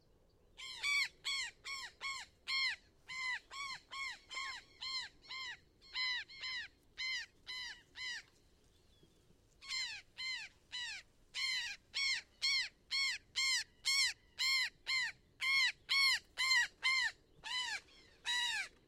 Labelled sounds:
Brown Jay (Psilorhinus morio)
- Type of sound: call